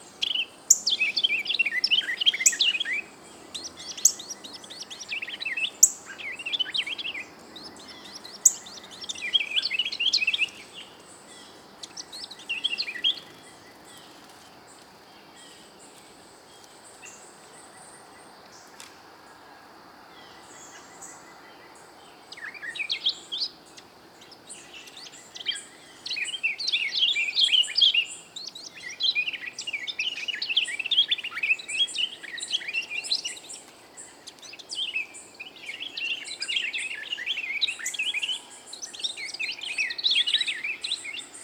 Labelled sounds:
Carolina Wren (Thryothorus ludovicianus)
- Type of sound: song
- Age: juvenile
- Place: Middletown, Monmouth County, New Jersey, United States
- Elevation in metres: 30
- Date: 2016-08-04 06:20
- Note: Two young males (tails not fully grown): song attempts, separated and overlapping, in brush pile next to the house